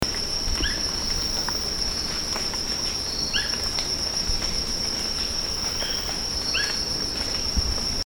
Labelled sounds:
White-winged Cotinga (Xipholena atropurpurea)
- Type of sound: call
- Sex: male
- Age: adult
- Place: RPPN Estação Veracel, Porto Seguro-BA, Bahia, Brazil
- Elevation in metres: 80
- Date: 2022-07-01 07:00